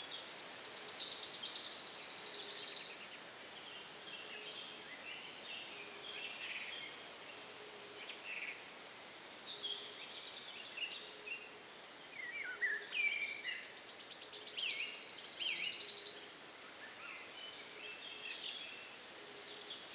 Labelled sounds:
Wood Warbler (Phylloscopus sibilatrix)
- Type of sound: song